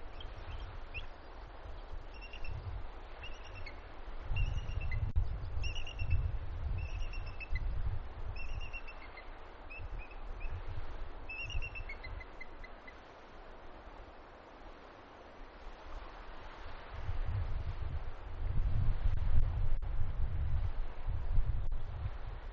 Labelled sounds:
Bald Eagle (Haliaeetus leucocephalus)
- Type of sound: call